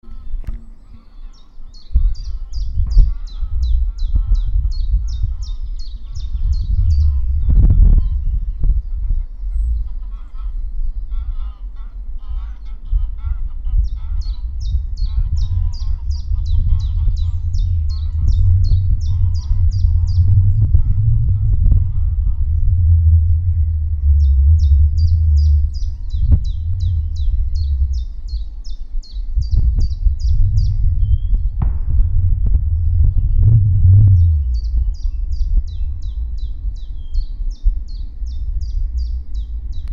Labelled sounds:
Common Chiffchaff (Phylloscopus collybita)
- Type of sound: song
- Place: Gmina Milicz (near Stawno), milicki, Województwo dolnośląskie, Poland
- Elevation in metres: 110
- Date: 2016-04-07 07:00